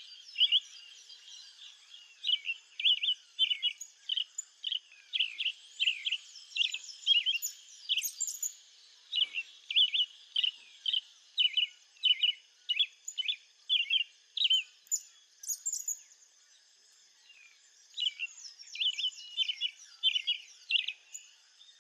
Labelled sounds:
Black-billed Thrush (Turdus ignobilis)
- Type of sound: song